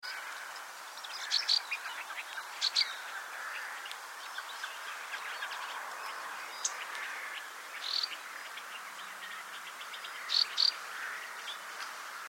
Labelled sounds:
Graceful Prinia (Prinia gracilis)
- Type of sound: call
- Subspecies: palaestinae
- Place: HaGalil HaElyon, North District, Israel
- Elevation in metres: 60
- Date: 2013-11-15 14:00